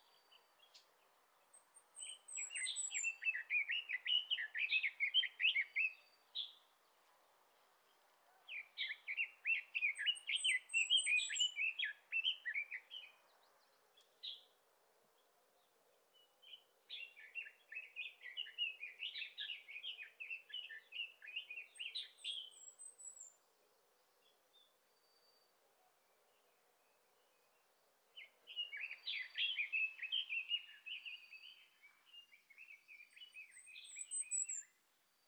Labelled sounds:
Chestnut-crowned Warbler (Phylloscopus castaniceps)
- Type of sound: song